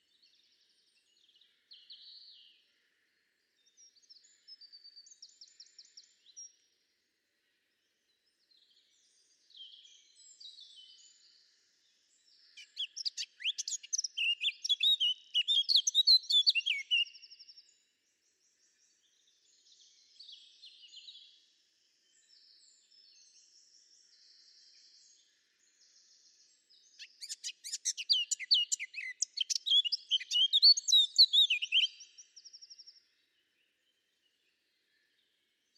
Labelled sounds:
Eurasian Blackcap (Sylvia atricapilla)